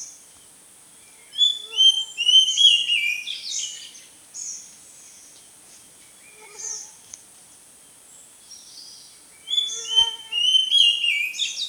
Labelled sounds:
Blue-black Grosbeak (Cyanoloxia cyanoides)
- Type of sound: song